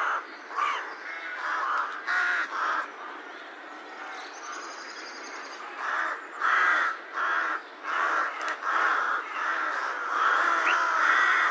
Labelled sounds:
Rook (Corvus frugilegus)
- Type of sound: call